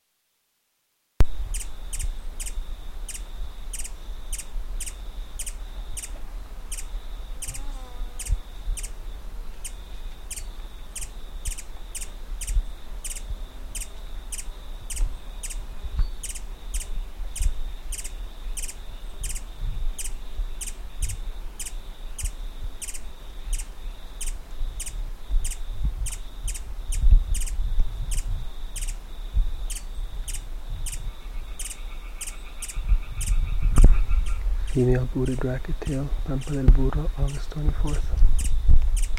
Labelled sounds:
White-booted Racket-tail (Ocreatus underwoodii)
- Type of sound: call
- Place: Pampa del Burro, Yambrasbamba district, Amazonas, Peru
- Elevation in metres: 1750
- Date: 2008-08-24
- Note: calls from a female